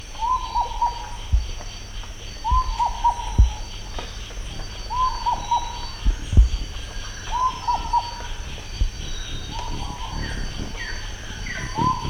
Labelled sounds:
Dusky Pigeon (Patagioenas goodsoni)
- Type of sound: call
- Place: Bilsa Research Station, Ecuador
- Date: 2002-10-08 08:00
- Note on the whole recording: Certainty: 90%. Perch height 25 m. Distance to mike: 30 m. series of calls and songs by single bird. Habitat: Evergreen foothill forest. Ref: EC05A027